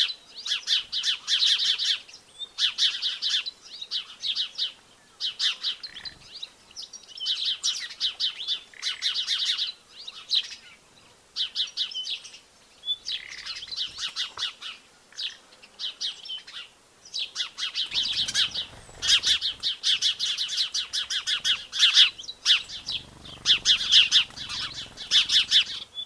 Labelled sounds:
House Sparrow (Passer domesticus)